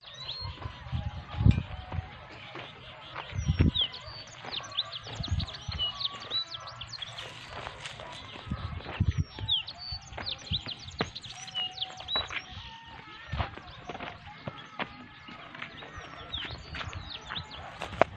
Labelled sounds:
Southern Citril (Crithagra hyposticta)
- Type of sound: call, song
- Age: adult
- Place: Kuku, Loitokitok, near kuku mix secondary school, Kenya
- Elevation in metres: 1500
- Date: 2021-01-06 18:08
- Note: one giving a call and the other one singing